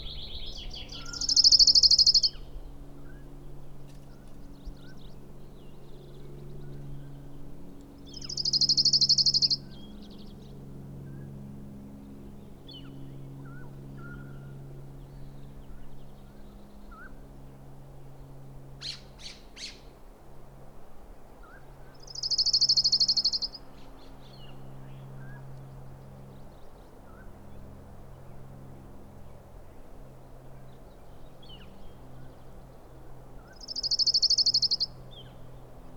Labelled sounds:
Orange-crowned Warbler (Leiothlypis celata)
- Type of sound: song